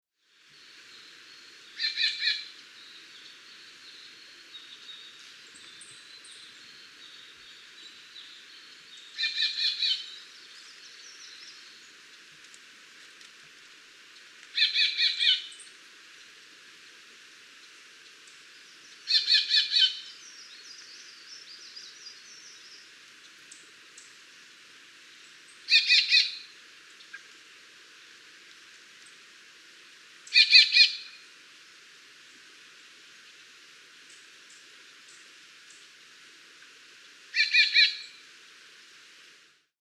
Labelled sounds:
Silvery-throated Jay (Cyanolyca argentigula)
- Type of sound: call
- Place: Providencia road, Cerro de la Muerte, San José, Costa Rica
- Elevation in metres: 2700
- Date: 2010-03-18 16:30